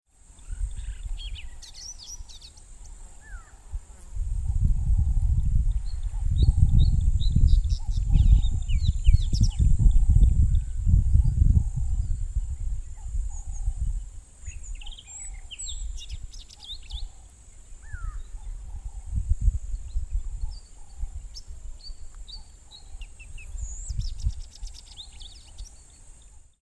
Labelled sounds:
Sabota Lark (Calendulauda sabota)
- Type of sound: song
- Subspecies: sabota
- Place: Zaagkuildrift, NW Province, South Africa
- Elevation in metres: 1200
- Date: 2007-10-20 09:45